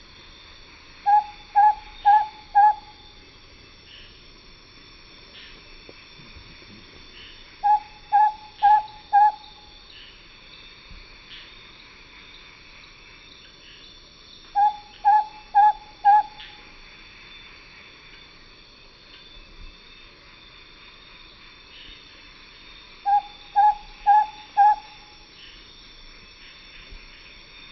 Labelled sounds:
Rainforest Scops Owl (Otus rutilus)
- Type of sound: song